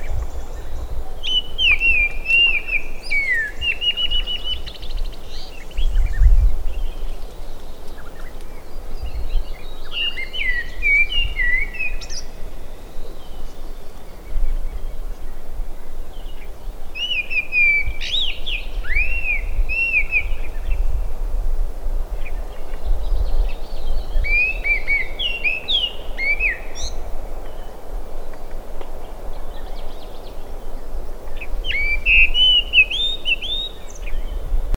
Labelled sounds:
Grey-winged Blackbird (Turdus boulboul)
- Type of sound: song